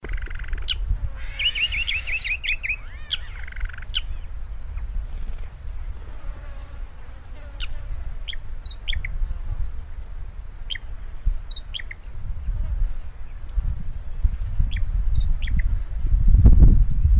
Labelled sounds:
Northern Fiscal (Lanius humeralis)
- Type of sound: song
- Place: Chikuni, Bangweulu, Zambia
- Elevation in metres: 1200
- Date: 2015-07-10 15:00
- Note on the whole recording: Vibrating wings while singing. A few birds together